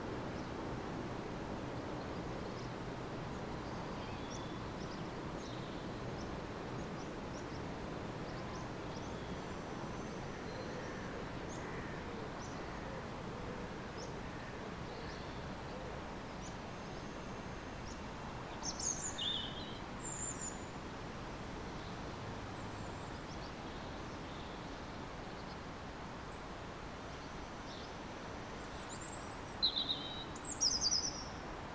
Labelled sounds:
Meadow Pipit (Anthus pratensis)
- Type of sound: flight call